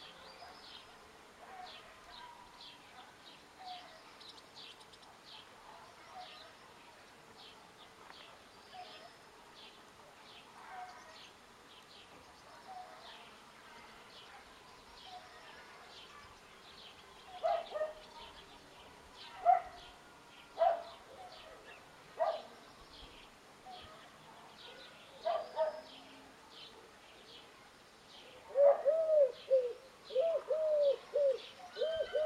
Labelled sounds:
Eurasian Collared Dove (Streptopelia decaocto)
- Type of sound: song
- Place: Toky, Pidvolochys'kyi district, Ternopil's'ka oblast, Ukraine
- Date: 2022-05-01 10:59